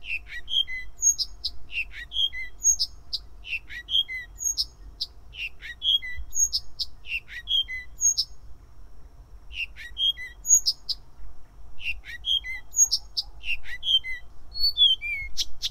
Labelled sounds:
Blyth's Reed Warbler (Acrocephalus dumetorum)